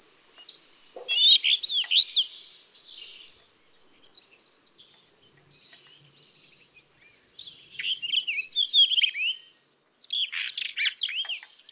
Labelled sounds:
Blue Rock Thrush (Monticola solitarius)
- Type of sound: song
- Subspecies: pandoo
- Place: Blagadarnoe, Kazakhstan
- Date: 2011-05-23 16:07